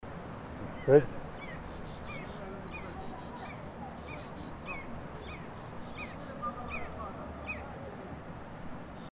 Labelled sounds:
Variable Hawk (Geranoaetus polyosoma)
- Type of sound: alarm call
- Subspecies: poecilochrous
- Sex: female
- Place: Ruta 7 a 21 km al NW de Abra Pampa, Jujuy, Argentina
- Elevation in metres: 3700
- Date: 2012-02-13 13:00
- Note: Male (with gray back without rufous back and white underparts). With nest (eggs). Female with the caracteristc poecilochrous plumage (recorded)